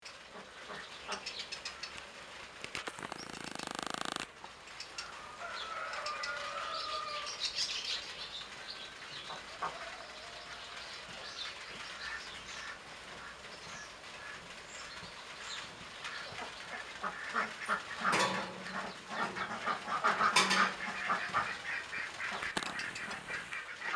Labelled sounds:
Black Redstart (Phoenicurus ochruros)
- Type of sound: call
- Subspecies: gibraltariensis
- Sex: female
- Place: Toky, Pidvolochys'kyi district, Ternopil's'ka oblast, Ukraine
- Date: 2019-06-02 08:22
- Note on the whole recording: female feeding their chicks